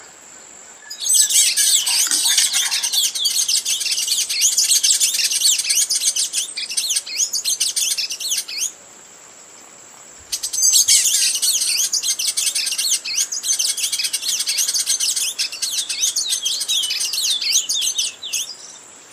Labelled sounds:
Black-capped Warbling Finch (Microspingus melanoleucus)
- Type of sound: song
- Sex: female, male
- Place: Miranda, Mato Grosso do Sul, Brazil
- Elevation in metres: 130
- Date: 2019-03-04 9:32